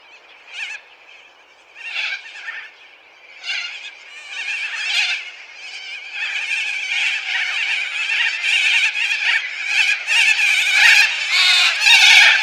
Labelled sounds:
Little Corella (Cacatua sanguinea)
- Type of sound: call, flight call
- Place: Earlwood, Canterbury City Council, New South Wales, Australia
- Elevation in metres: 0
- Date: 2017-03-07 09:00
- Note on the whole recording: Flock of birds flying over